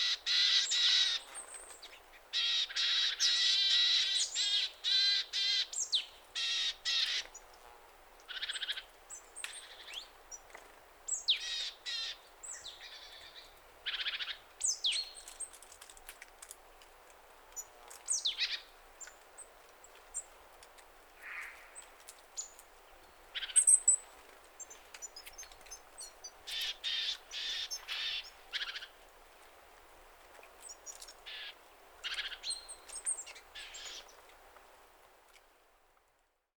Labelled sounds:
Willow Tit (Poecile montanus)
- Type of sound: call